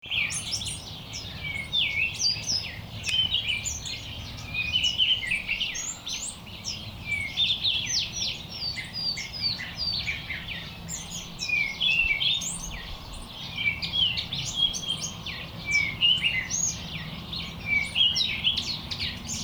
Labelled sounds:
Cape Robin-Chat (Cossypha caffra)
- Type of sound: call, song
- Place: Fleurdal suburb garden, Bloemfontein, Free State, South Africa
- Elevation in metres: 1500
- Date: 2019-09-03 06:30